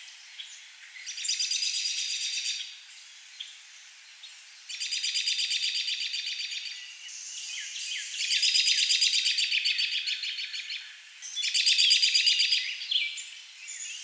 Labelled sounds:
American Robin (Turdus migratorius)
- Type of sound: song
- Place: Hendrix Habitat - Fairview, Williamson County, Tennessee, United States
- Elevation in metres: 260
- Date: 2020-06-01 05:30